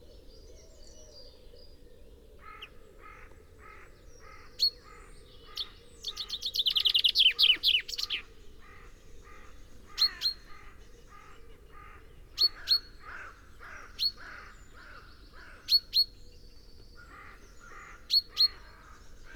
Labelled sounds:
Common Chaffinch (Fringilla coelebs)
- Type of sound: song